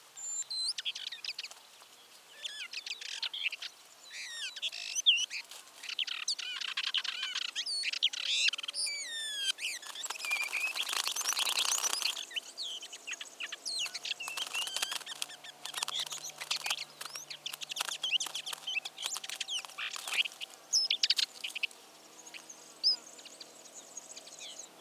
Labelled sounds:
Sardinian Warbler (Curruca melanocephala)